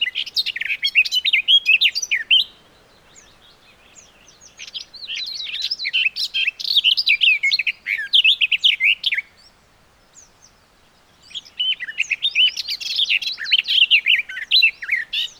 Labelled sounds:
Garden Warbler (Sylvia borin)